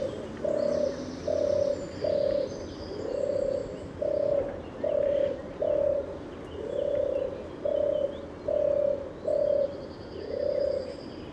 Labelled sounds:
European Turtle Dove (Streptopelia turtur)
- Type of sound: song